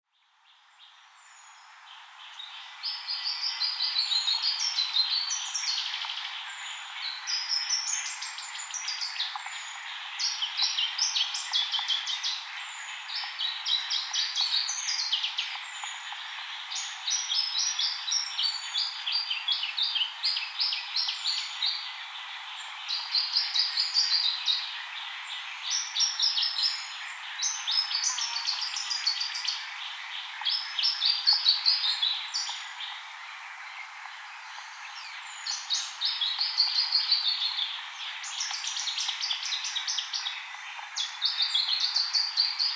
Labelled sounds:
Brown Woodland Warbler (Phylloscopus umbrovirens)
- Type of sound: song
- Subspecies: mackenzianus
- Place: Gatwamba Forest, Kenya
- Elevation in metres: 2300
- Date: 2015-11-02 10:30
- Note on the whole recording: Bird singing from midstory